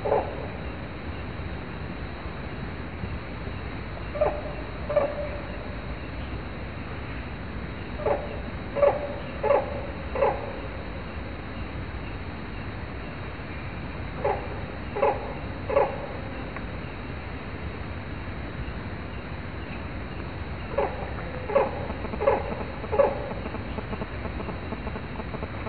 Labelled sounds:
Great Blue Turaco (Corythaeola cristata)
- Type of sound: call